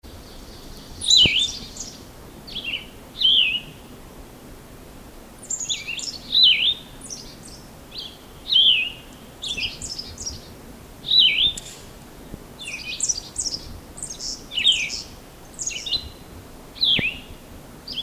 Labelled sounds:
Yellow-throated Vireo (Vireo flavifrons)
- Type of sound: song
- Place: Big South Fork of Cumberland River overlook, Tennessee, United States
- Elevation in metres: 400
- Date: 2011-06-08